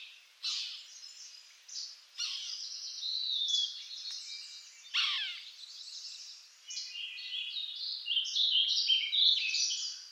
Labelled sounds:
Warbling Vireo (Vireo gilvus)
- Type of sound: song